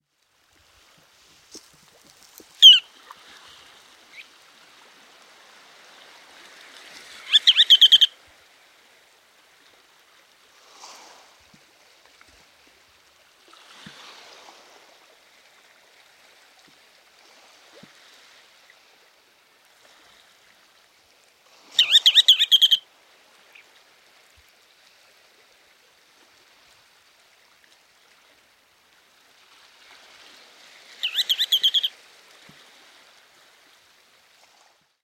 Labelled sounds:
Ruddy Turnstone (Arenaria interpres)
- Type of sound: call
- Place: St. Paul Island, Alaska, United States
- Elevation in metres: 0
- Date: 2012-07-07 19:21